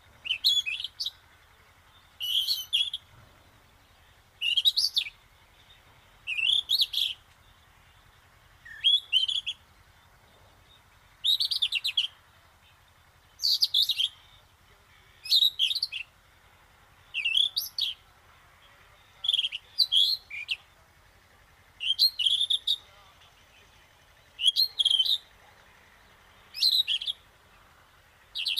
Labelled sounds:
Rufous-tailed Scrub Robin (Cercotrichas galactotes)
- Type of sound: song